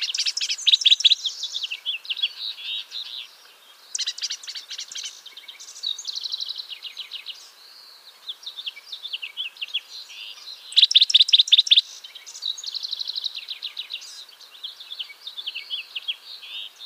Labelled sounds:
Oak Titmouse (Baeolophus inornatus)